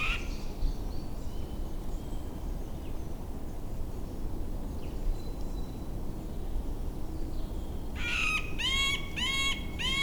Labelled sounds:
Middle Spotted Woodpecker (Dendrocoptes medius)
- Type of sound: song